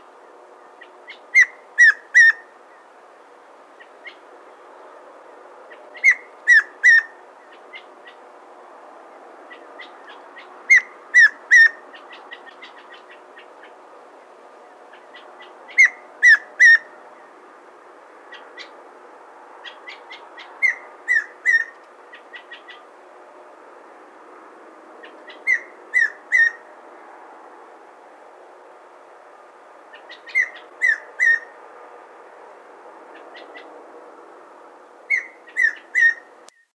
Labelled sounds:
Tawny Antpitta (Grallaria quitensis)